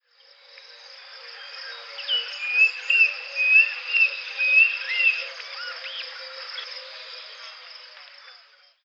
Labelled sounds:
Klaas's Cuckoo (Chrysococcyx klaas)
- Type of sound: song
- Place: Kombo East, West Coast Region, Gambia
- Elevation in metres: 10
- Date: 2018-10-21 19:26
- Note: with Ebrima W. Barry, birdguide